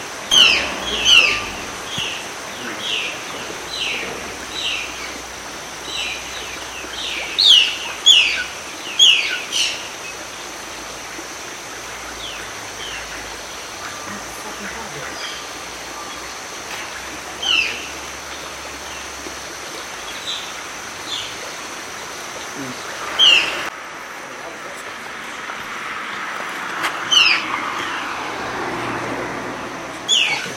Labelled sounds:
Violaceous Jay (Cyanocorax violaceus)
- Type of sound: song
- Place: Cordillera Escalera, San Martin, Peru
- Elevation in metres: 1100
- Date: 2014-05-19 07:00
- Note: Several birds moving through roadside trees